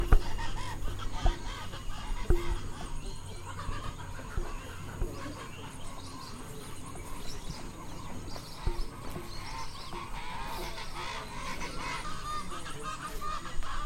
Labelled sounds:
Chestnut-winged Chachalaca (Ortalis garrula)
- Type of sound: song
- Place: San José de Uré, San José de Uré, Córdoba, Colombia
- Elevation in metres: 80
- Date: 2016-08-16 09:00
- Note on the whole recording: A small group of 10 individuals at forest edge on secundary vegetation. Same place that XC342227 . Recording distance was aprox 30 meters